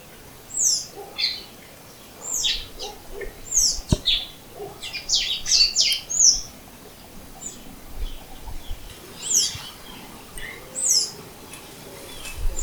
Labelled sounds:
Sayaca Tanager (Thraupis sayaca)
- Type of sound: song